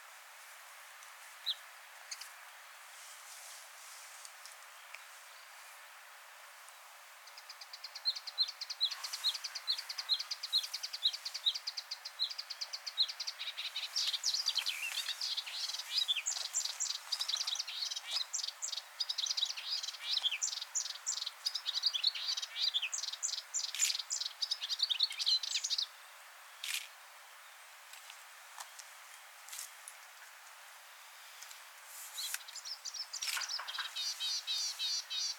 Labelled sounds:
Melodious Warbler (Hippolais polyglotta)
- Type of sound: song